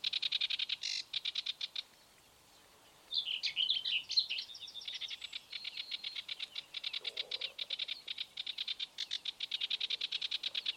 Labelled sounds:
Common Whitethroat (Curruca communis)
- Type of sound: song